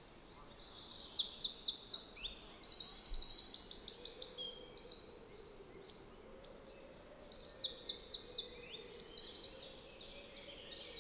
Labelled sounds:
Eurasian Wren (Troglodytes troglodytes)
- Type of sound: song